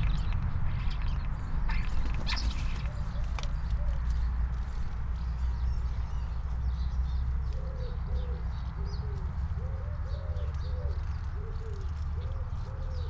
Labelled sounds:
Common Starling (Sturnus vulgaris)